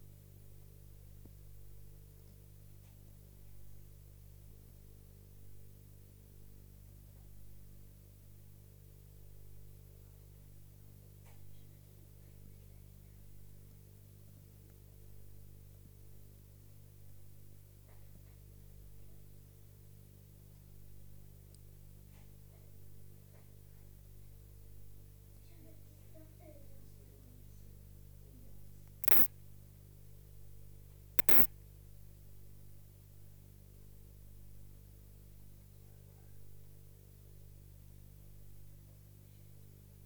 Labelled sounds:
Cyprian Plump Bush-cricket (Isophya mavromoustakisi)
- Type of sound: calling song